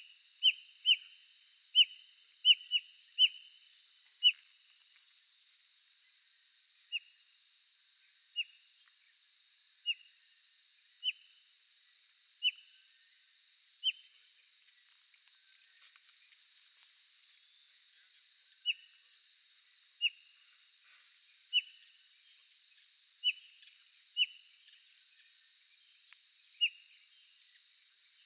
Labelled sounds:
Guatemalan Tyrannulet (Zimmerius vilissimus)
- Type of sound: call